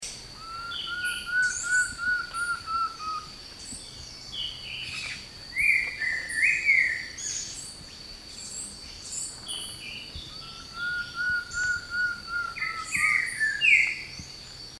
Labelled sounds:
Plumbeous Antvireo (Dysithamnus plumbeus)
- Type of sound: song
- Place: RPPN Serra Bonita, Camacan, Bahia., Brazil
- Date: 2008-05-25 6:37